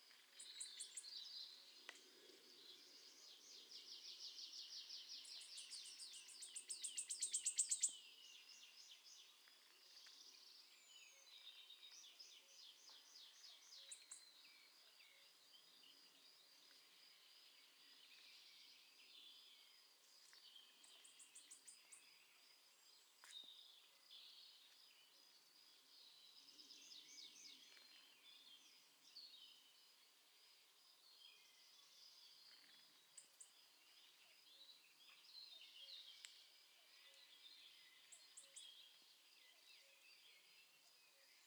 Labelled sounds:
Wood Warbler (Phylloscopus sibilatrix)
- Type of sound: song